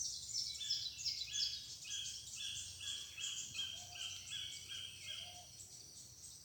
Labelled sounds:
Yellow-spotted Honeyeater (Meliphaga notata)
- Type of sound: call
- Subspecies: mixta
- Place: Black Mountain Road, Kuranda, Australia
- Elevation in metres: 340
- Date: 2019-12-30 07:08